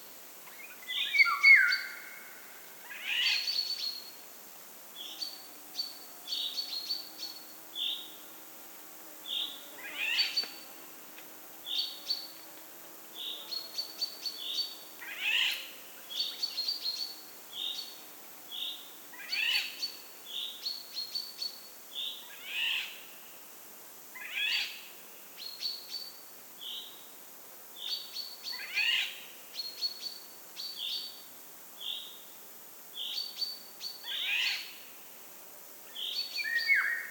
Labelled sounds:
Eurasian Golden Oriole (Oriolus oriolus)